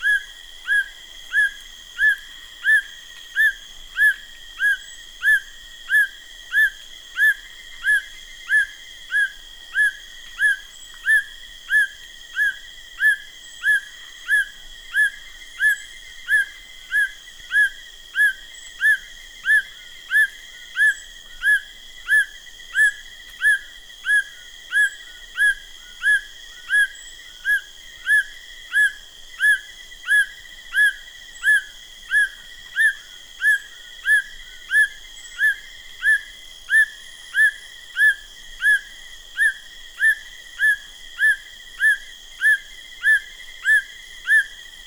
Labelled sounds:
Black Bushbird (Neoctantes niger)
- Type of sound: song